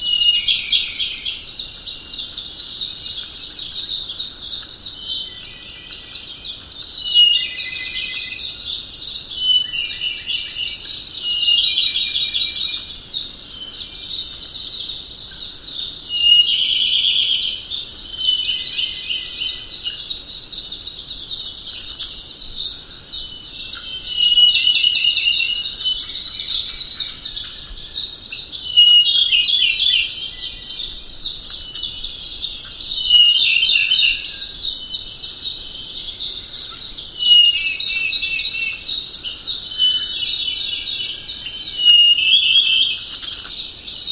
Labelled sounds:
Ryukyu Robin (Larvivora komadori)